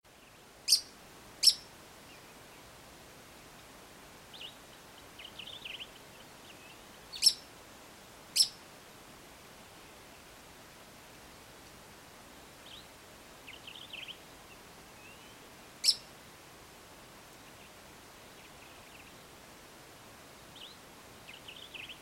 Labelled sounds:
Pied Kingfisher (Ceryle rudis)
- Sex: female
- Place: Port Alfred, Western District, Eastern Cape, South Africa
- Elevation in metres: 10
- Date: 2019-07-27 15:00
- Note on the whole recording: Female bird calling from a branch overlooking a stream before flying off at the end of the clip, where the flight call is faster